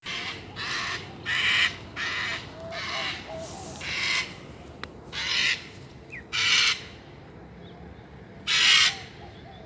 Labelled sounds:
Sulphur-crested Cockatoo (Cacatua galerita)
- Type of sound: flight call
- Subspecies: fitzroyi
- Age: adult
- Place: Charles Darwin University, Darwin Municipality, Northern Territory, Australia
- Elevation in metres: 10
- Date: 2021-05-20 07:49